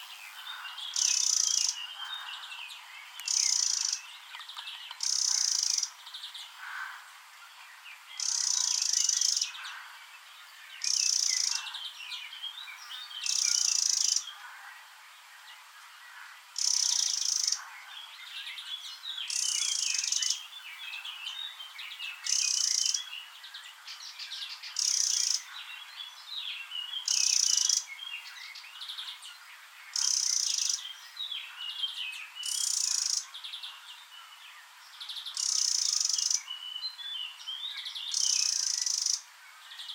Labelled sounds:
Eurasian Wren (Troglodytes troglodytes)
- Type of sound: begging call
- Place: Ervedal, Avis, Portalegre, Portugal
- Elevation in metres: 200
- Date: 2022-07-09 10:30